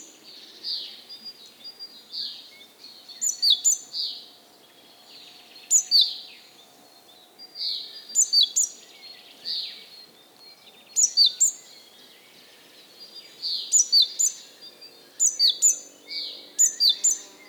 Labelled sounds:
Great Tit (Parus major)